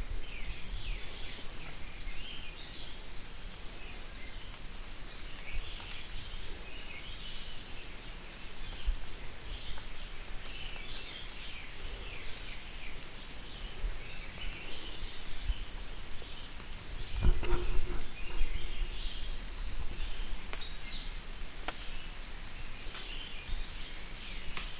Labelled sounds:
Buff-rumped Warbler (Myiothlypis fulvicauda)
- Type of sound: song